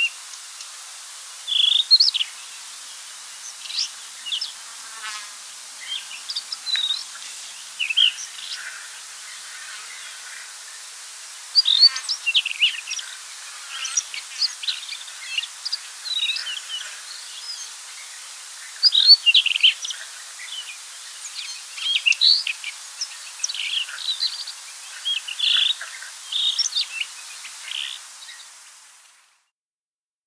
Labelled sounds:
Rufous-tailed Scrub Robin (Cercotrichas galactotes)
- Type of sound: song